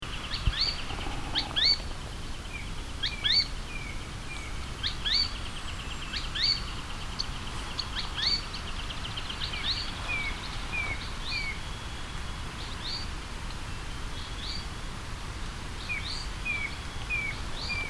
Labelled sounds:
Azara's Spinetail (Synallaxis azarae)
- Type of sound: song
- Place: Bosque Paja Blanca, Chotas, Cajamarca, Peru
- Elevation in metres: 3000
- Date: 2008-08-10 6:00